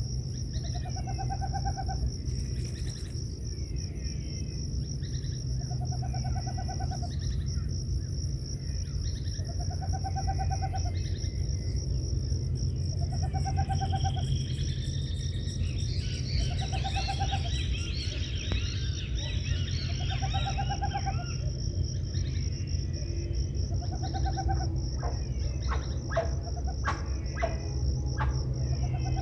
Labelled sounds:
Tropical Screech Owl (Megascops choliba)
- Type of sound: song